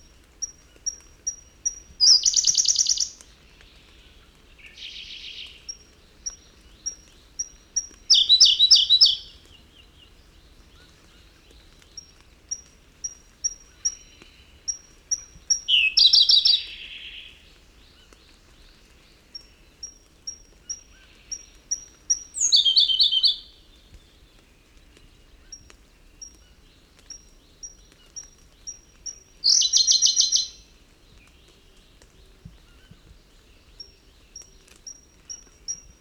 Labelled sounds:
Siberian Blue Robin (Larvivora cyane)
- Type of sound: song